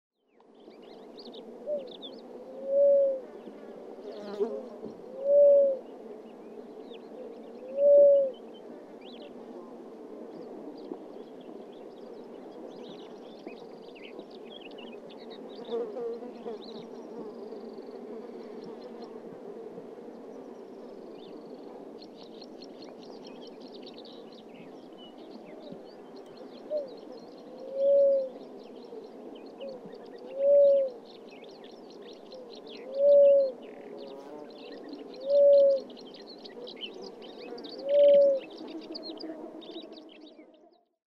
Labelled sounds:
Namaqua Dove (Oena capensis)
- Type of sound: song
- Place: Tangua river bridge south of Calvinia, Northern Cape, South Africa
- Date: 2017-09-19 15:00